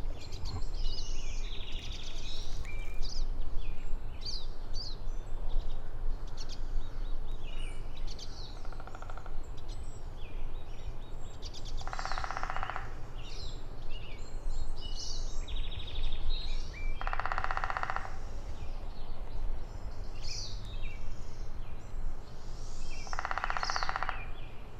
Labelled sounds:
Downy Woodpecker (Dryobates pubescens)
- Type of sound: drumming